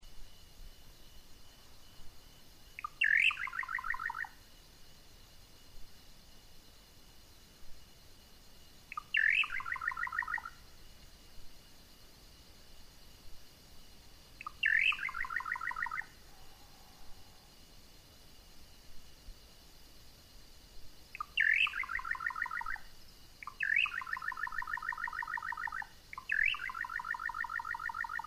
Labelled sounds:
Little Nightjar (Setopagis parvula)
- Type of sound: song
- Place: Estancia Virocay, Virasoro, Corrientes, Argentina
- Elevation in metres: 100
- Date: 2010-12-16 22:00